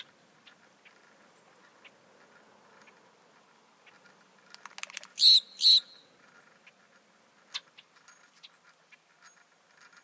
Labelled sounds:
Boat-tailed Grackle (Quiscalus major)
- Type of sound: song
- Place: Pecan Island, Vermilion Parish, Louisiana, United States
- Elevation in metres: 0
- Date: 2016-02-16 13:00